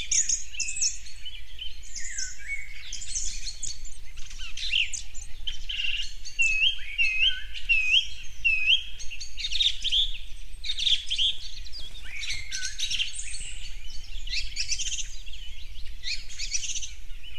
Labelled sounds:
Song Thrush (Turdus philomelos)
- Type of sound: song